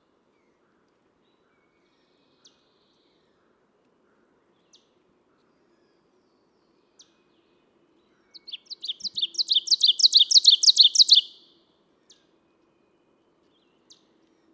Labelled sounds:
Ovenbird (Seiurus aurocapilla)
- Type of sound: song